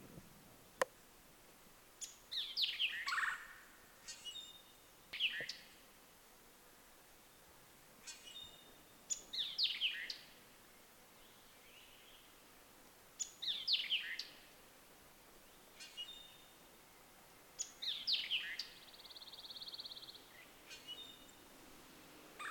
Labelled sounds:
White-eyed Vireo (Vireo griseus)